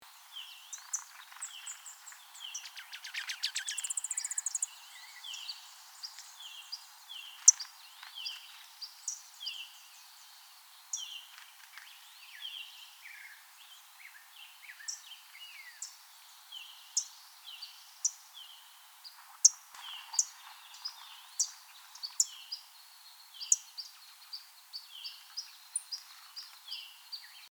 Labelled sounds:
Yellow-eyed Junco (Junco phaeonotus)
- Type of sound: call
- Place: Barfoot Junction, Cochise Co., Arizona, United States
- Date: 2009-05-20 8:30
- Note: various calls given during an antagonistic encounter; some noise due to rain on the mic